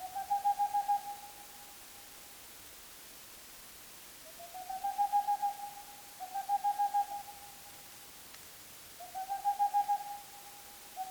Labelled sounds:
Boreal Owl (Aegolius funereus)